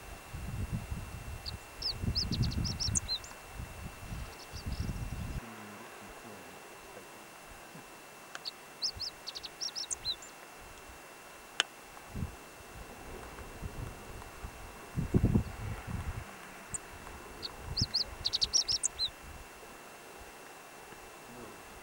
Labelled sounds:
Tibetan Bunting (Emberiza koslowi)
- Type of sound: song